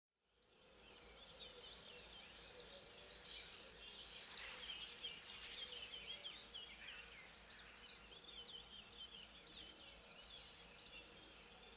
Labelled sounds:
Common Swift (Apus apus)
- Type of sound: flight call
- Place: Cordes-sur-Ciel, Tarn, Occitanie, France
- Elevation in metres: 280
- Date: 2022-07-09 06:35
- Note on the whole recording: High-pass filtered. ls-5 + stereo esm aom5024